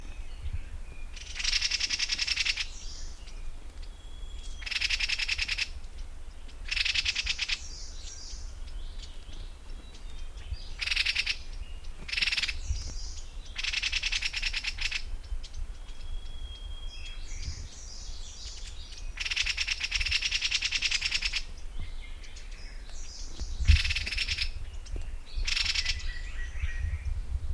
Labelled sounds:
Streak-breasted Scimitar Babbler (Pomatorhinus ruficollis)
- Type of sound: alarm call
- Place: Hunan province, Ba Da Gong Shan, China
- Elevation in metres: 1500
- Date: 2010-06-02